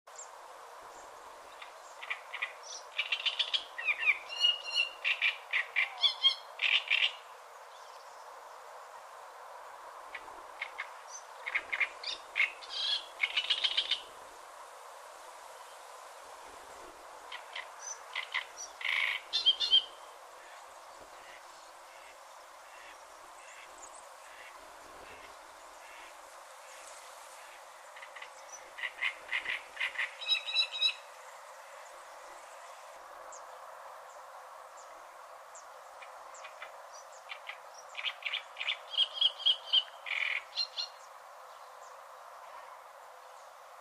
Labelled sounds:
Great Reed Warbler (Acrocephalus arundinaceus)
- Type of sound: song
- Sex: male
- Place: universidad pablo olavide, sevilla, andalucía, Spain
- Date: 2015-05-13
- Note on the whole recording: Día ventoso. Este campus universitario cuenta con un pequeño bosque de pinos y algunos otros árboles aislados, un herbazal abierto y dos lagunitas temporales